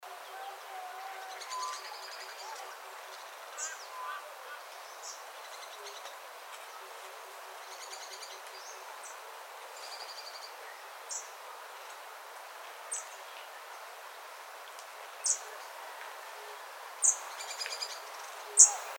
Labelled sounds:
Abyssinian Woodpecker (Dendropicos abyssinicus)
- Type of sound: call
- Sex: female, male
- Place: Arsi, Oromia, Ethiopia
- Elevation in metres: 2000
- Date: 2015-01-22 07:24